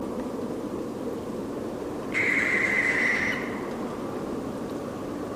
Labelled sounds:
Western Barn Owl (Tyto alba)
- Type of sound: call, nocturnal flight call
- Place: Driel, Overbetuwe, Gelderland, Netherlands
- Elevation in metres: 10
- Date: 2017-09-16 05:00